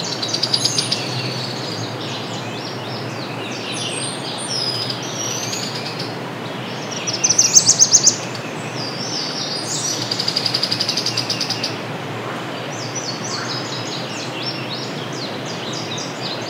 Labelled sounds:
Wilson's Warbler (Cardellina pusilla)
- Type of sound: song